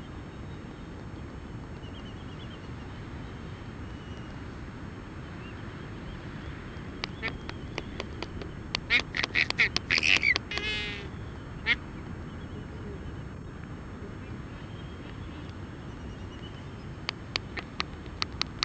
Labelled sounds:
Black-footed Albatross (Phoebastria nigripes)
- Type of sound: call